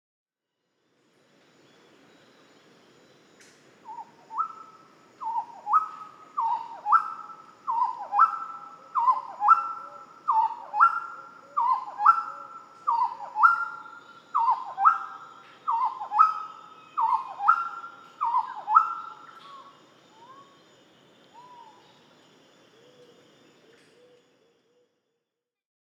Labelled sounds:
New Guinea Friarbird (Philemon novaeguineae)
- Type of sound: song
- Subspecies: novaeguineae
- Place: near Marandan Weser, Batanta, Indonesia
- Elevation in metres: 30
- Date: 2019-08-24 08:00